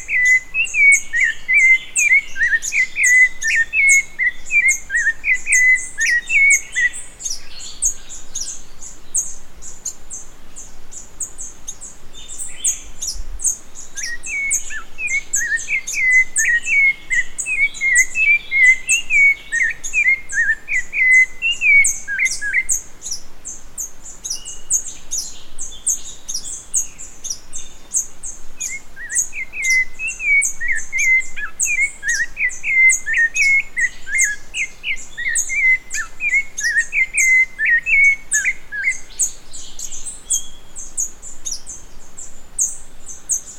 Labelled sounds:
Rufous-bellied Thrush (Turdus rufiventris)
- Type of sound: song